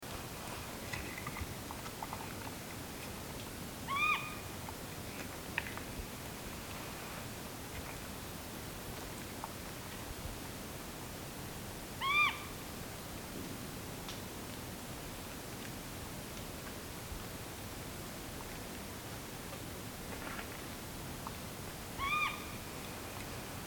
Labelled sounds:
Stygian Owl (Asio stygius)
- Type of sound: call
- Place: Provincia de Calca, Cuzco Region, Peru
- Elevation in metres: 2850
- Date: 2010-06-21 18:00
- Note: The habitat was steep, ca. 15 m tall montane humid temperate forest that had been selectively logged. the recording was not modified in any way. Bird was perched ca. 15 m up. Assumed to be the same individual recorded on 16 June 2010. link to publication describing this record: (pending revisions)